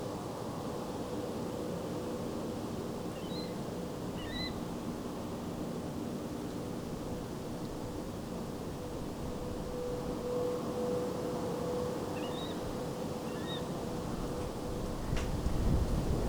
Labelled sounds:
Little Grebe (Tachybaptus ruficollis)
- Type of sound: nocturnal flight call
- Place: Moeskroen, Henegouwen, Waals Gewest, Belgium
- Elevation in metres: 30
- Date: 2020-04-22 00:38